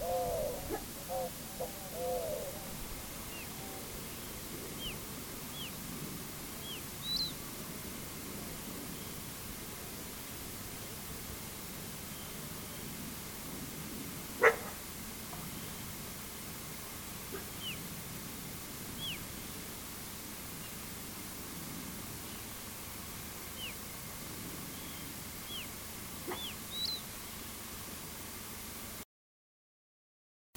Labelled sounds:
Grey Monjita (Nengetus cinereus)